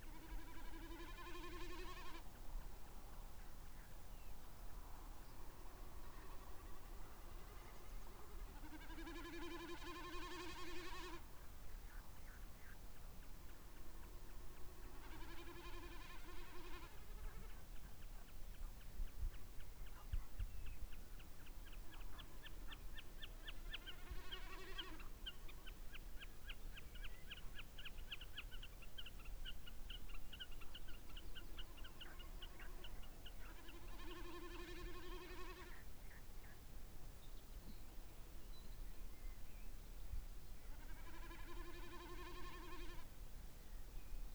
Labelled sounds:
Common Snipe (Gallinago gallinago)